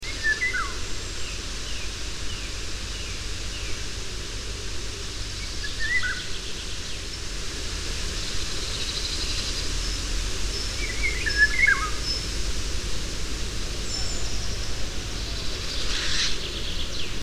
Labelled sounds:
Eurasian Golden Oriole (Oriolus oriolus)
- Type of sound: song
- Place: Pouzols, Hérault, Languedoc-Roussillon, France
- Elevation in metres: 40
- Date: 2013-05-20 08:00
- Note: windy day